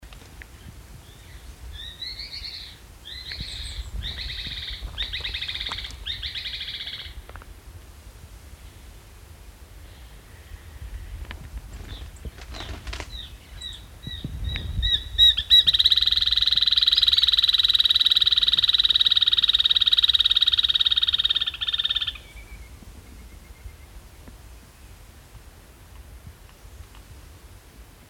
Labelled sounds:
Brown-rumped Tapaculo (Scytalopus latebricola)
- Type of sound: call, song
- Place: Magdalena: San Lorenzo ridge, Sierra Nevada de Santa Marta, Colombia
- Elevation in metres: 2220
- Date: 2007-02-07 06:35
- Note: Humid forest. Krabbe (2008) cut 2. Tape reference: A 356-361